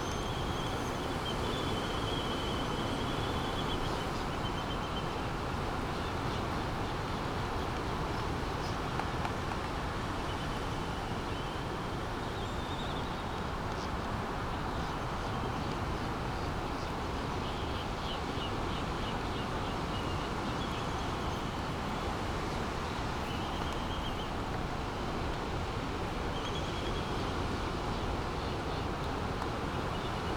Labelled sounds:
Laysan Albatross (Phoebastria immutabilis)
- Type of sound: display